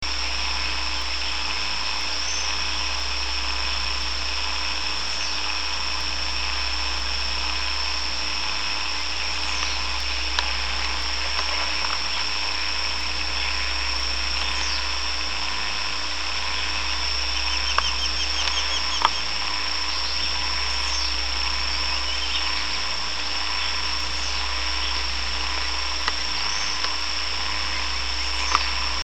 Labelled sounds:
Blue-black Grassquit (Volatinia jacarina)
- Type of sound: song
- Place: Engenho Cachoeira Linda, Barreiros, Pernambuco, Brazil
- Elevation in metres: 80
- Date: 2004-10-11 6:00